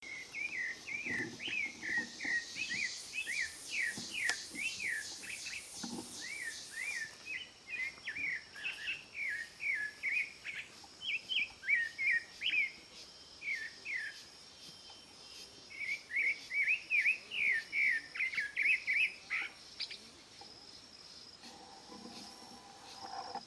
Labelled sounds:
Pale-breasted Thrush (Turdus leucomelas)
- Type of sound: song
- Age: adult
- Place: Trilha do tamanduá - Parque Estadual Altamiro de Moura Pacheco, Goianápolis - Goiás, Brazil
- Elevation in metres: 800
- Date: 2023-10-24 8:13
- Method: in the hand